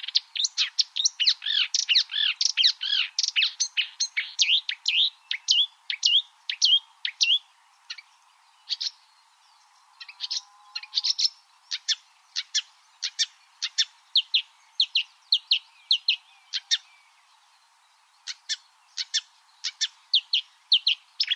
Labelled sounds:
Marsh Warbler (Acrocephalus palustris)
- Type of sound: song